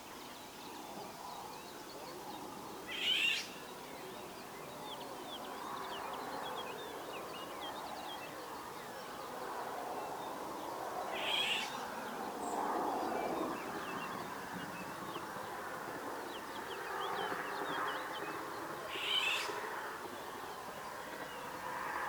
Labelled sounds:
Eurasian Golden Oriole (Oriolus oriolus)